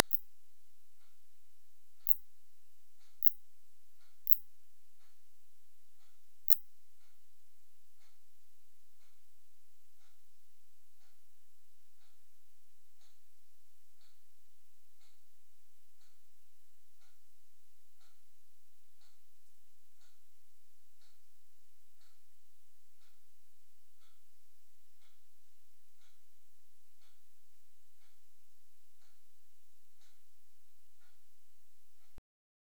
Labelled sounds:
Mediterranean Katydid (Phaneroptera nana)
- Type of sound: ? calling song
- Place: Baden-Württemberg, Heidelberg, 28 vii 2018, coll. Martina Heller, location:, Germany
- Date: 2018-08-01 05:39